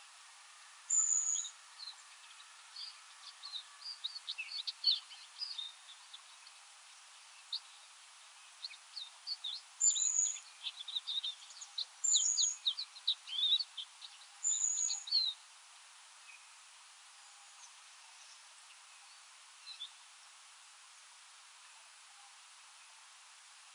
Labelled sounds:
Long-tailed Tit (Aegithalos caudatus)
- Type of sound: call